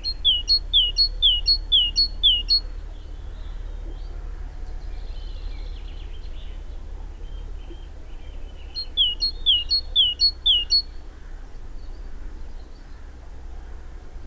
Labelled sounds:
Great Tit (Parus major)
- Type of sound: song